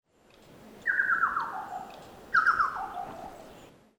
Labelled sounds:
Chucao Tapaculo (Scelorchilus rubecula)
- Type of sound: song
- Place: Reserva Nacional Altos de Lircay, VII Region., Chile
- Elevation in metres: 1500
- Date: 2008-02-09 07:00